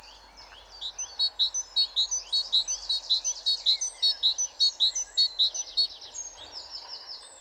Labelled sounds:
Great Tit (Parus major)
- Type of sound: song
- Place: Arzano, Finistère, Bretagne, France
- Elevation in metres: 60
- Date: 2017-04-19 07:14
- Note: Zoom H6 and Wildtronics parabole. One song